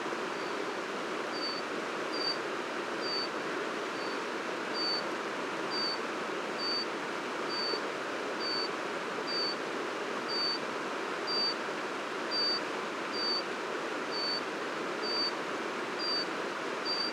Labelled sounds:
Plumbeous Water Redstart (Phoenicurus fuliginosus)
- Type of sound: call
- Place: Salmon Center, Taiwan
- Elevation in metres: 1800
- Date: 2021-03-23 06:30
- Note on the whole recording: A male bird was singing 10m away from the microphone